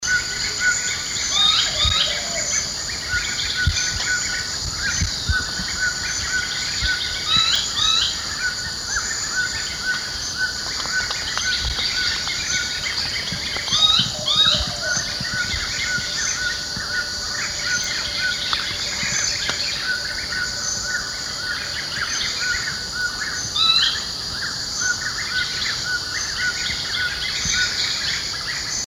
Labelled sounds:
Brownish Twistwing (Cnipodectes subbrunneus)
- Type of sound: song
- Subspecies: minor
- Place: Orellana: 'Maxus' road km 37 (27 km SSE Pompeya), Ecuador
- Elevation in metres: 250
- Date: 1994-11-16 07:05